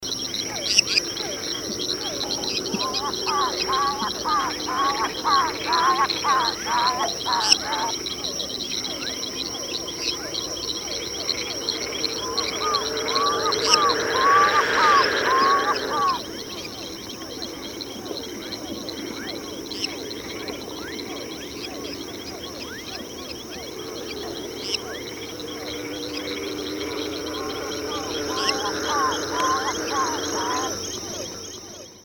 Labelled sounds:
Giant Snipe (Gallinago undulata)
- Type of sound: song
- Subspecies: gigantea
- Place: Itirapina, SP, Brazil
- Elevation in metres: 750
- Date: 2003-12-12 20:20
- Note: Dry Grassland with tussocky grass. Song and mechanical sounds produced by the tail feathers of bird(s) roding in the dark, high in the sky